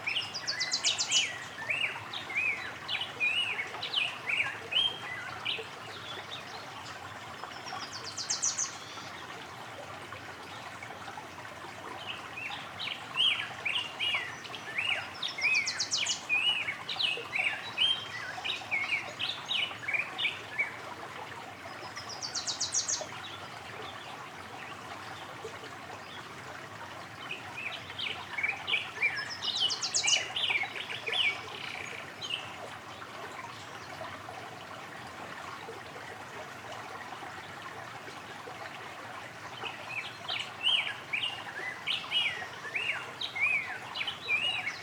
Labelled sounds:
Black-headed Grosbeak (Pheucticus melanocephalus)
- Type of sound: song